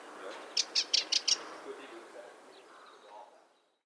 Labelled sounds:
Sardinian Warbler (Curruca melanocephala)
- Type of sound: alarm call, call
- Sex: male
- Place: Gerolfingen, Nidau, Bern, Switzerland
- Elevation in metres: 500
- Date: 2021-02-25 12:30
- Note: 2cy male, overwintering in the area. Very rare vagrant to Switzerland, same ind as XC624728